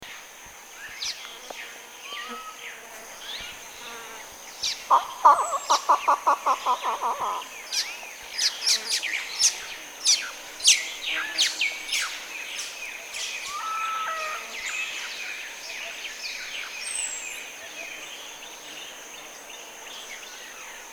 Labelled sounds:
Western Banded Snake Eagle (Circaetus cinerascens)
- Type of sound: call
- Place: Liwonde NP southern area, Machinga, Southern Region, Malawi
- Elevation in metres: 480
- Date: 2015-12-05 07:18
- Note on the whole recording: [at the time this bird was seen it appeared to be Black-chested Snake Eagle · Circaetus pectoralis, but the sound recording does not support this[